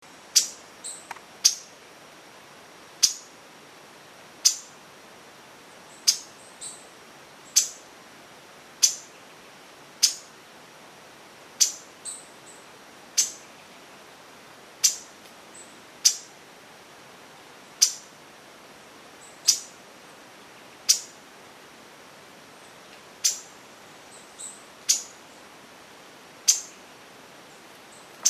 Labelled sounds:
Black-goggled Tanager (Trichothraupis melanops)
- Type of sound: call
- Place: Paranaguá, Paranaguá, Parana, Brazil
- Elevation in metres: 10
- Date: 2011-06-24 07:40